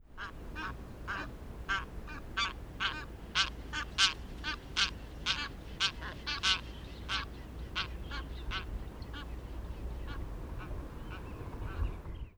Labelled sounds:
Tundra Bean Goose (Anser serrirostris)
- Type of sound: flight call
- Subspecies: rossicus
- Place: Kukevere, Järva Parish, Järva maakond, Estonia
- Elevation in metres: 90
- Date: 2021-04-11 17:00